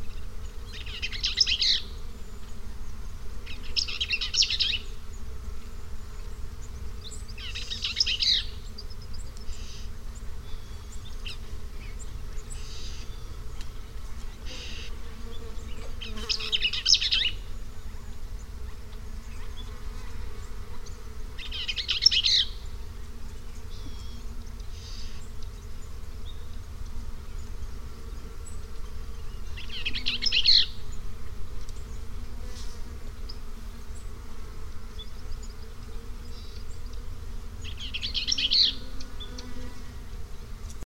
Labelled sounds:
Bell's Vireo (Vireo bellii)
- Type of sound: song